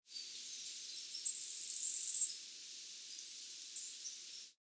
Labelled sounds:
Ruddy Treerunner (Margarornis rubiginosus)
- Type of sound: song
- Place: Mirador de Quetzales, km70 Cerro de la Muerte, San José, Costa Rica
- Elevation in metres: 2750
- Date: 2010-03-18 09:10